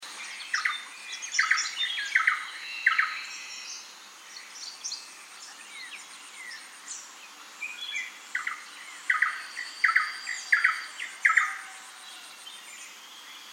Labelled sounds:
Bronzed Drongo (Dicrurus aeneus)
- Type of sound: call
- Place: Pale-Velsao, Goa, India
- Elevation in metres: 10
- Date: 2020-06-14 07:45